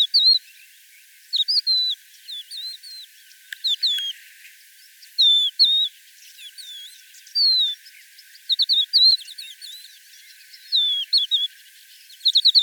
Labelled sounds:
Crested Lark (Galerida cristata)
- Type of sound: song